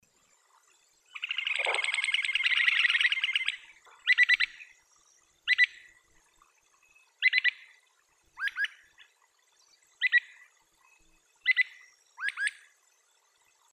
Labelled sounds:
Pied Plover (Hoploxypterus cayanus)
- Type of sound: song
- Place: Mata da Ozara, São Sebastião do Tocantins, Tocantins, Brazil
- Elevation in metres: 110
- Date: 2014-07-01 17:30